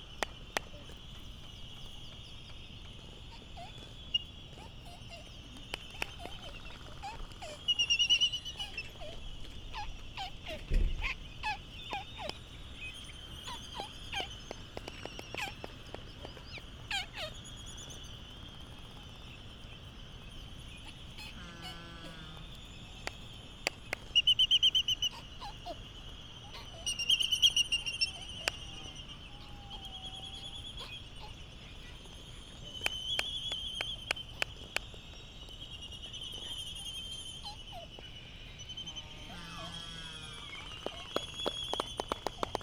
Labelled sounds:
Laysan Albatross (Phoebastria immutabilis)
- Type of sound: call